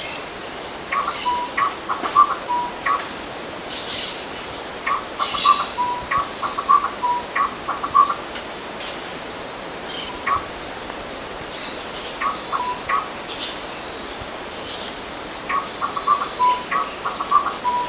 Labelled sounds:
Song Wren (Cyphorhinus phaeocephalus)
- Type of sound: song